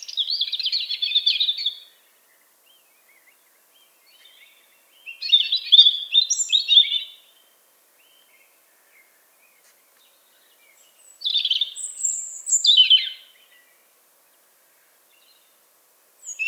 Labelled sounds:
European Robin (Erithacus rubecula)
- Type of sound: song